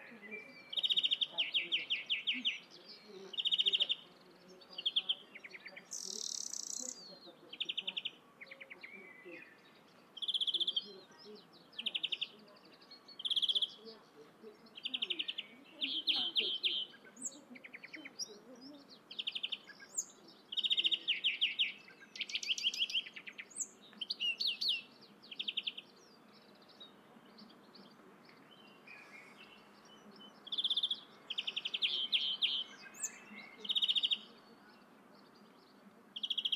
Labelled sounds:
European Greenfinch (Chloris chloris)
- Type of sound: song